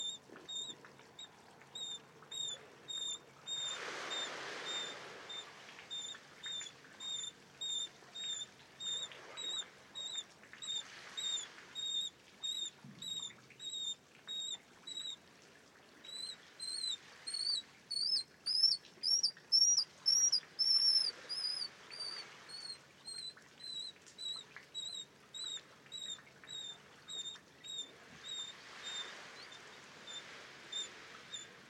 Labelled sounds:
Black Guillemot (Cepphus grylle)
- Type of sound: call, display
- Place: Wicklow, Wicklow, County Wicklow, Ireland
- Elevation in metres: 10
- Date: 2022-05-03 07:30